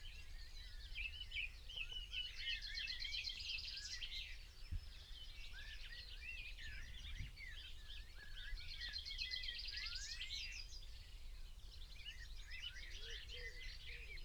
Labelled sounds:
European Goldfinch (Carduelis carduelis)
- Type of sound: song